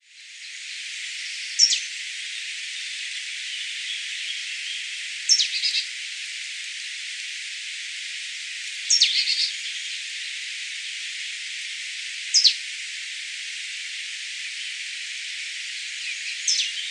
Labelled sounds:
Marsh Tit (Poecile palustris)
- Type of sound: call
- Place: Mendive, Pyrénées-Atlantiques, Aquitaine, France
- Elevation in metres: 1100
- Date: 2013-07-30 12:30